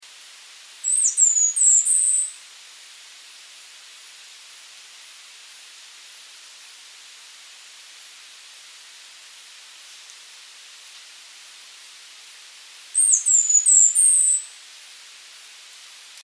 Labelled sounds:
Orange-billed Sparrow (Arremon aurantiirostris)
- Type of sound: song
- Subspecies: spectabilis
- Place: Rio Bombuscaro area, Podocarpus NP, Zamora Chinchipe, Ecuador
- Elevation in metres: 1400
- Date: 2018-04-03